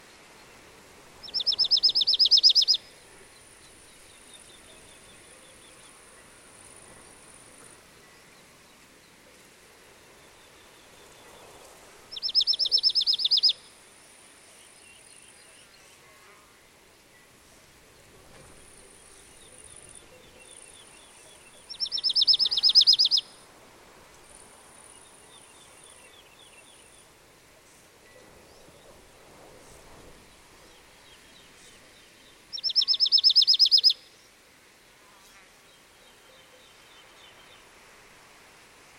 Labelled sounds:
Cirl Bunting (Emberiza cirlus)
- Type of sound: song
- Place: Megaliti dell'Argimusco, Provincia di Messina, Sicilia, Italy
- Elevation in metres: 1200
- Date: 2019-07-17 16:15
- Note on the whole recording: Switches between what to me seems like regular and confusingly odd song version